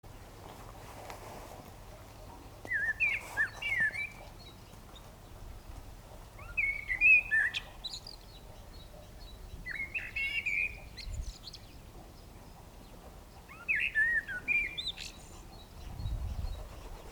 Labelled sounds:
Common Blackbird (Turdus merula)
- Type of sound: song
- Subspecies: aterrimus
- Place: Cəngəmiran, Lerik, Ardabil Province, Azerbaijan
- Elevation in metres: 1100
- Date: 2019-04-07 07:00